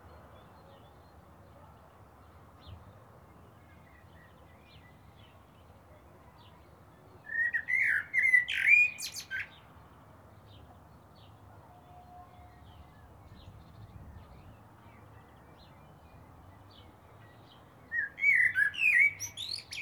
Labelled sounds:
Common Blackbird (Turdus merula)
- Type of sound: song